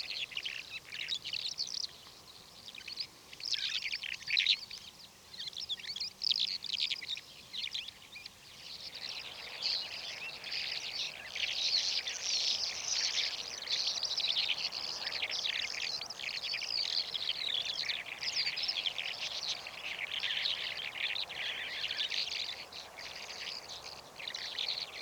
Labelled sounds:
Calandra Lark (Melanocorypha calandra)